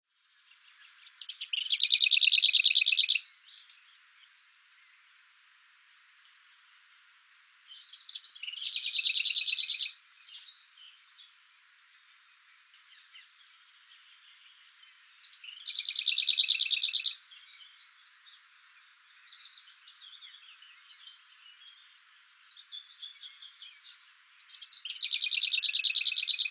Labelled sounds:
Lesser Whitethroat (Curruca curruca)
- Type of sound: song
- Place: Groenendael, Wassenaar, ZH, Netherlands
- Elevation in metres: 0
- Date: 2010-06-06 09:45
- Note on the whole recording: Recorded in mono with a Sony Cybershot DSC-S600. [52.109, 4.331; Ul 140215]